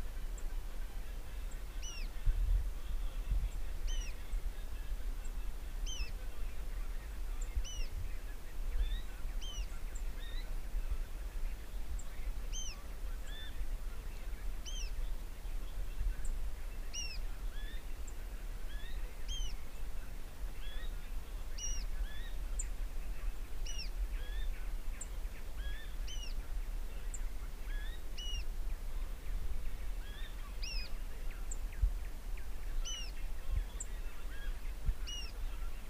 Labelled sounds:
White-chinned Thistletail (Asthenes fuliginosa)
- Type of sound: call